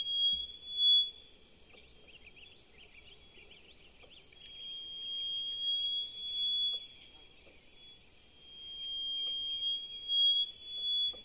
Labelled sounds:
Black-and-gold Cotinga (Lipaugus ater)
- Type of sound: song